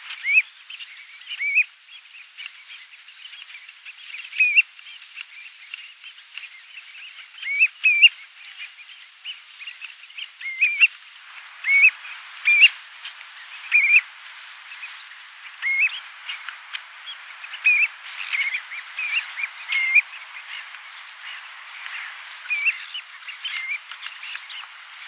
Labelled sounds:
Common Ringed Plover (Charadrius hiaticula)
- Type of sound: call
- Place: Vic-la-Gardiole, Hérault, Occitanie, France
- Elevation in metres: 0
- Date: 2017-04-22 08:00